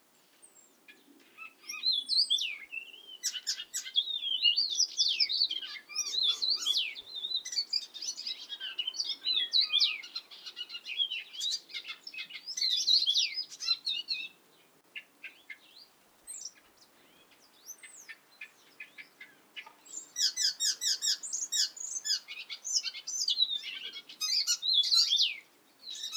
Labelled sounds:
Icterine Warbler (Hippolais icterina)
- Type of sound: song
- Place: Phare de la Gacholle - Camargue, Bouches-du-Rhône, Provence-Alpes-Côte d'Azur, France
- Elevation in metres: 0
- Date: 2023-05-24 15:30